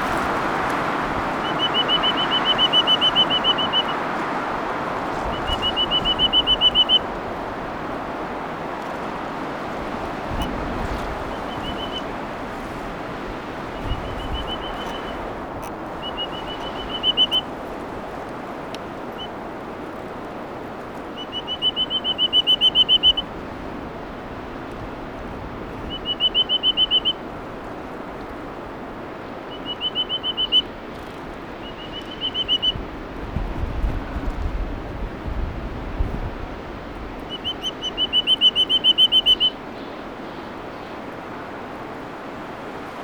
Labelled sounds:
Corsican Nuthatch (Sitta whiteheadi)
- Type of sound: song